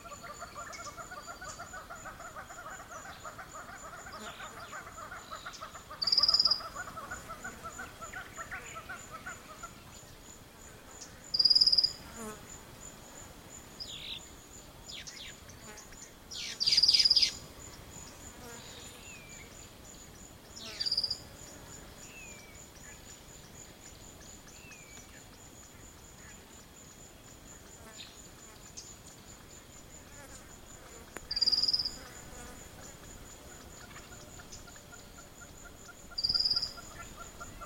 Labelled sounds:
Black Cuckooshrike (Campephaga flava)